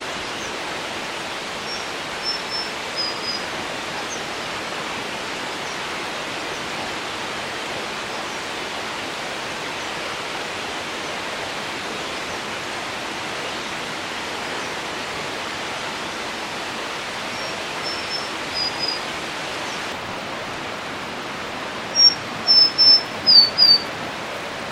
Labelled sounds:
Large-billed Leaf Warbler (Phylloscopus magnirostris)
- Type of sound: song
- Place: Lulang, Xizang, China
- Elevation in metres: 2900
- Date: 2014-07-15 18:00
- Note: First phrases a bit distant but last one closer